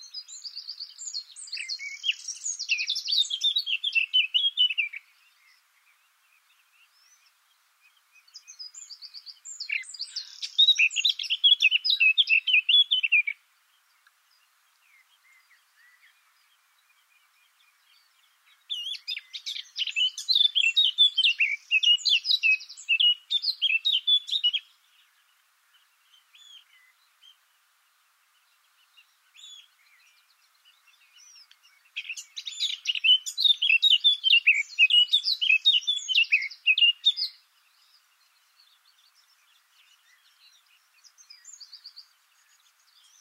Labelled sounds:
Eurasian Blackcap (Sylvia atricapilla)
- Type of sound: song